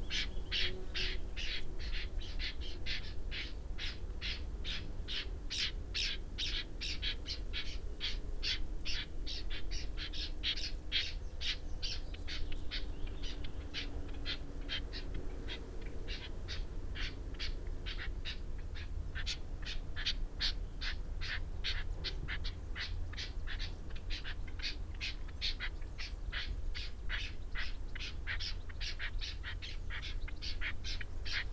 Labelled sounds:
Red-legged Partridge (Alectoris rufa)
- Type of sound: call